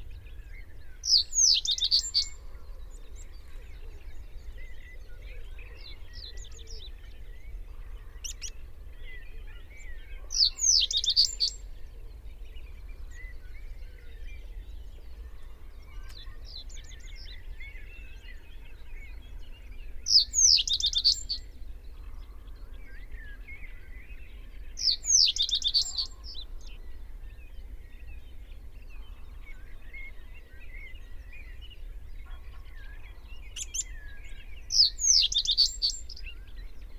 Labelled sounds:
Common Reed Bunting (Emberiza schoeniclus)
- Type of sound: song